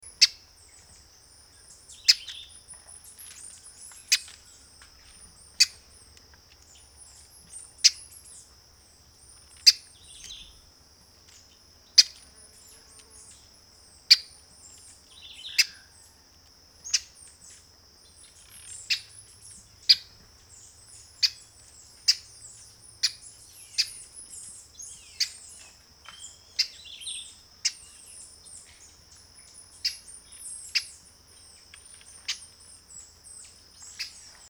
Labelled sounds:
Slaty Spinetail (Synallaxis brachyura)
- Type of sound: call
- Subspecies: caucae
- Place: Darien, Valle del Cauca, Colombia
- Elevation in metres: 1600
- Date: 2010-06-21 09:50